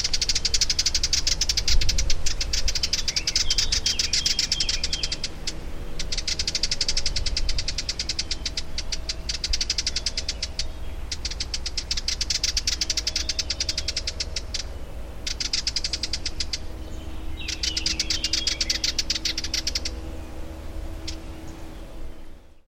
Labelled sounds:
Sardinian Warbler (Curruca melanocephala)
- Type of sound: alarm call